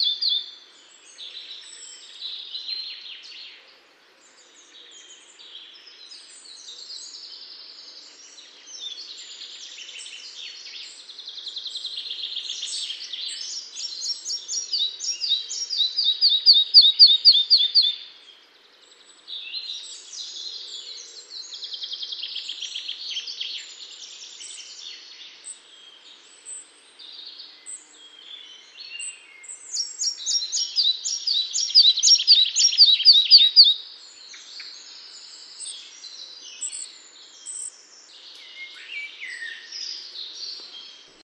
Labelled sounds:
Red-breasted Flycatcher (Ficedula parva)